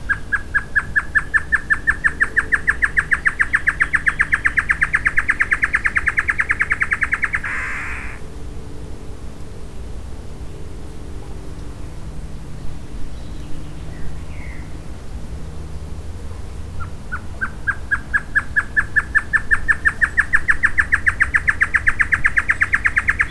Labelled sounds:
Great Antshrike (Taraba major)
- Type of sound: song